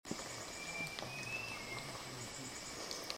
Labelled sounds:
Ashy Robin (Heteromyias albispecularis)
- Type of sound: call
- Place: Arfak Mountains, Vogelkop, Papua, Indonesia
- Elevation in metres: 2100
- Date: 2015-06-21 18:30
- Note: This call seems to be particularly given at dawn and dusk, sound a bit different to PNG birds